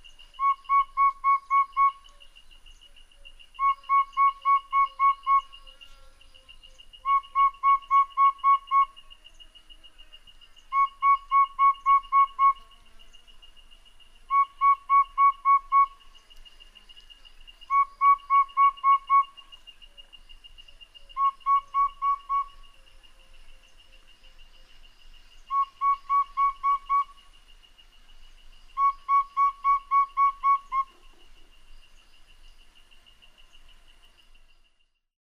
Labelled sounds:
White-spotted Flufftail (Sarothrura pulchra)
- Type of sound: song